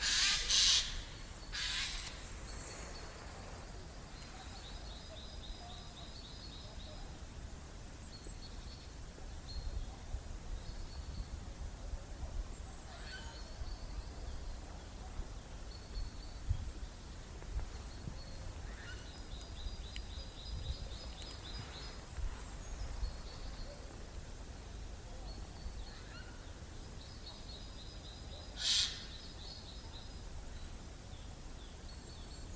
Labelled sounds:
Eurasian Jay (Garrulus glandarius)
- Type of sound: call